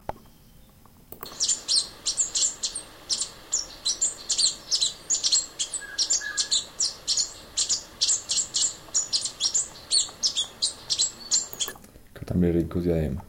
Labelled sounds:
Plushcap (Catamblyrhynchus diadema)
- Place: San Sebastian, envigado. Antioquia, Colombia
- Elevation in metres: 2500
- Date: 2010-06-21 7:20